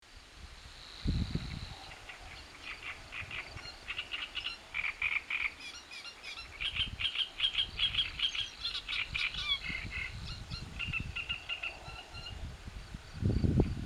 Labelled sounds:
Great Reed Warbler (Acrocephalus arundinaceus)
- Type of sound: song
- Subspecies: arundinaceus
- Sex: male
- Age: adult
- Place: Toky, Pidvolochys'kyi district, Ternopil's'ka oblast, Ukraine
- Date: 2020-06-07 20:35